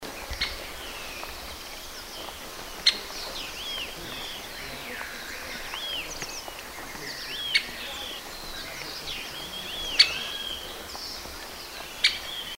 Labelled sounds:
Crimson-breasted Woodpecker (Dryobates cathpharius)
- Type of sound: call
- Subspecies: cathpharius
- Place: Kori La, Mongar, Bhutan
- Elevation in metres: 2000
- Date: 2012-11-19 10:00
- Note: Tried to cut out a few background birds and human voices